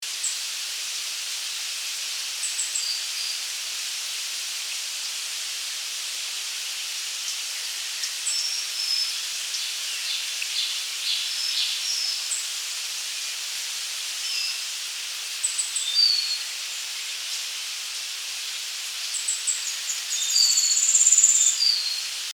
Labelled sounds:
Red-faced Crimsonwing (Cryptospiza reichenovii)
- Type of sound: call
- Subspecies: australis
- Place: Zomba Plateau, Southern Region, Malawi
- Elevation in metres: 1500
- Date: 2015-12-09 06:24